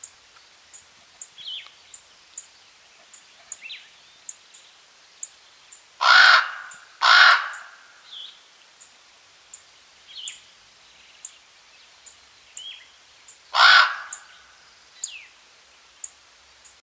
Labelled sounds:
Northern Raven (Corvus corax)
- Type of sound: call